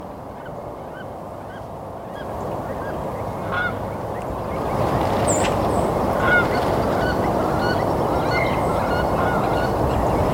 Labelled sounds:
Wood Duck (Aix sponsa)
- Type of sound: alarm call
- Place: Ernest Oros Nature Preserve, Avenel, New Jersey, United States
- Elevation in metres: 0
- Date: 2019-11-14 07:30
- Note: Screech, after being flushed